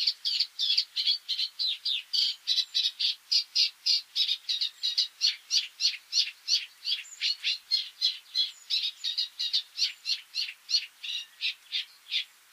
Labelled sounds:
Eurasian Reed Warbler (Acrocephalus scirpaceus)
- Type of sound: song